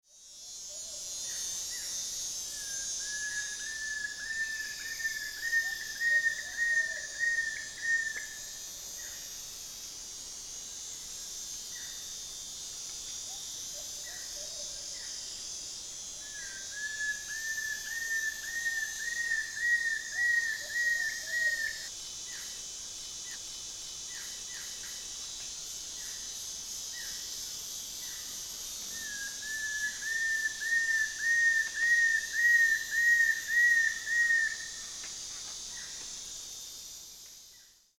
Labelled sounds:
Black-throated Antshrike (Frederickena viridis)
- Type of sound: song
- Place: Reserve Naturelle de la Trinite, French Guiana
- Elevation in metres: 150
- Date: 2009-10-19